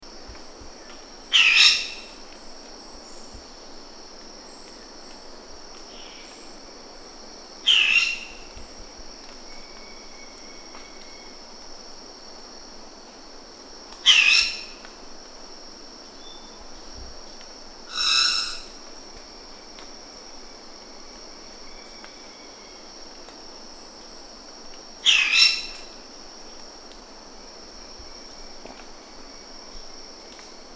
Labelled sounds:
Vogelkop Bowerbird (Amblyornis inornata)
- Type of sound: call
- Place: Arfak Mountains, near Mokwan Village, West Papua, Indonesia
- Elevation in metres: 1600
- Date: 2013-08-04 15:30
- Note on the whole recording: Calling whilst feeding in the canopy, not far from several bowers